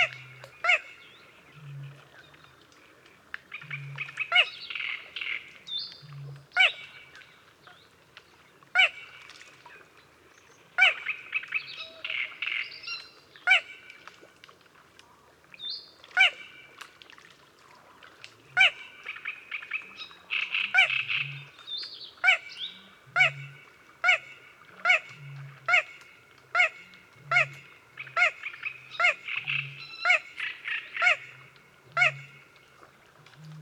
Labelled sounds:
Little Crake (Zapornia parva)
- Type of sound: song